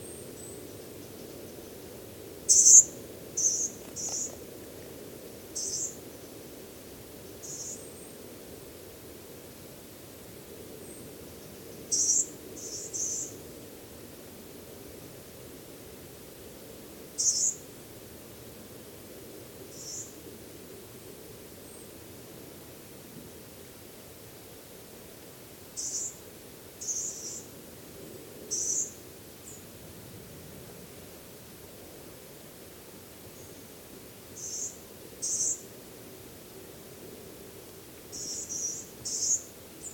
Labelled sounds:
Golden-browed Warbler (Basileuterus belli)
- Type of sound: call
- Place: Milpa Alta (near Ciudad de México), Ciudad de México, Mexico
- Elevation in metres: 2800
- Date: 2021-11-14 09:00